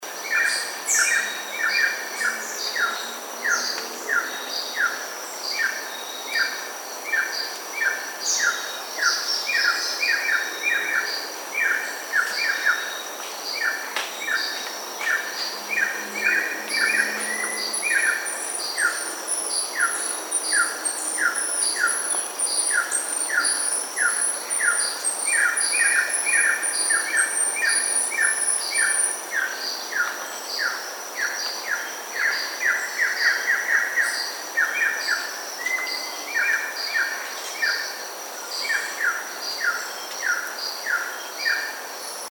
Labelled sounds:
Scarlet-rumped Cacique (Cacicus microrhynchus)
- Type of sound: call
- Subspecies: pacificus
- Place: Finca Cuatro Rios, San Miguel de Los Bancos, Pichincha, Ecuador
- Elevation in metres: 800
- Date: 2000-12-18 09:00